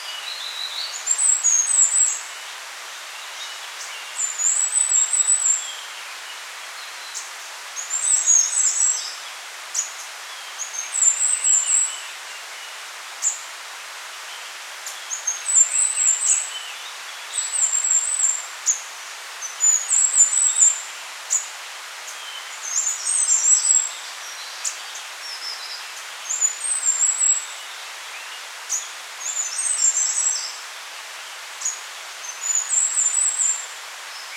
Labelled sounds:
Chestnut-crowned Warbler (Phylloscopus castaniceps)
- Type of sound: song
- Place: Ta Nung Valley, Da Lat, Vietnam
- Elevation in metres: 1200
- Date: 2018-03-28 08:00
- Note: In broadleaf evergreen forest area along stream at bottom of the valley